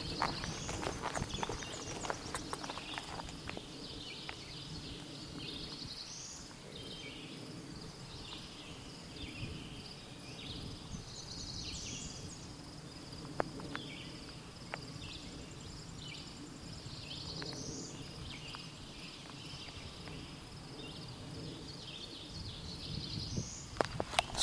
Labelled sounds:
Cerulean Warbler (Setophaga cerulea)
- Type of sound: song